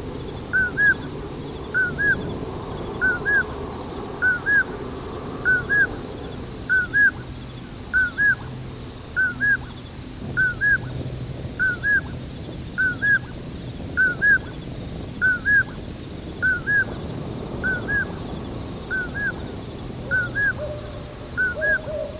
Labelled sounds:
Common Poorwill (Phalaenoptilus nuttallii)
- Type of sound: song